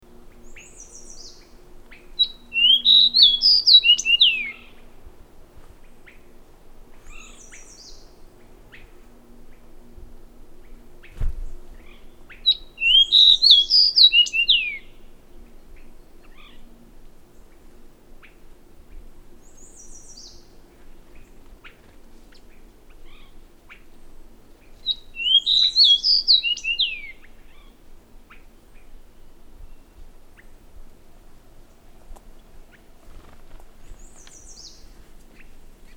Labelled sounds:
Red Fox Sparrow (Passerella iliaca)
- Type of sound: song
- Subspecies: zaboria
- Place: Kincaid Park, Anchorage, Alaska, United States
- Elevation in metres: 70
- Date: 2015-05-27 09:14